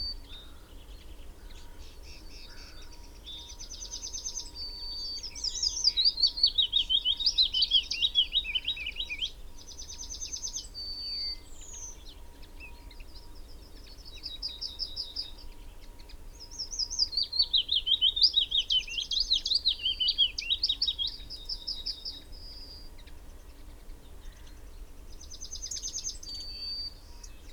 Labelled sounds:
Willow Warbler (Phylloscopus trochilus)
- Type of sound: song